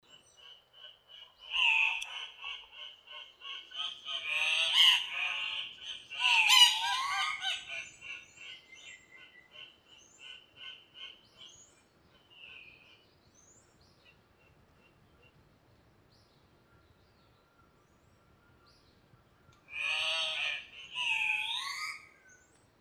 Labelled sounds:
Andean Cock-of-the-rock (Rupicola peruvianus)
- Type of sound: call, song
- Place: Paz de las Aves, Pichincha, Ecuador
- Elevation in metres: 1800
- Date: 2014-07-29 06:00
- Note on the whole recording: At lek. All took place in darkness, a fantastic experience